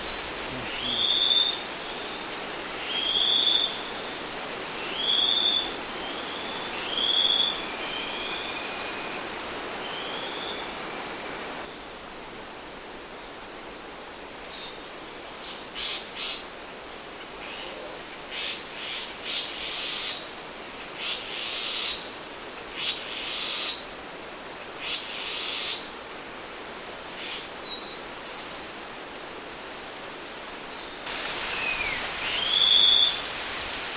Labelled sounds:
Black-bibbed Monarch (Symposiachrus mundus)
- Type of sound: call
- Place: Yamdena, West Maluku Tenggara, Maluku, Indonesia
- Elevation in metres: 90
- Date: 2014-10-20 16:00